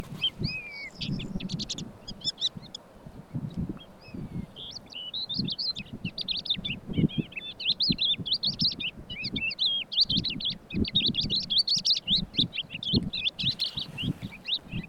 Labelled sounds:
Thekla's Lark (Galerida theklae)
- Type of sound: song
- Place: Llanos de Cáceres y Sierra de Fuentes (near Cáceres), Cáceres, Extremadura, Spain
- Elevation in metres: 400
- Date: 2019-03-23 15:06
- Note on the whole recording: along the gravel road in the bustard area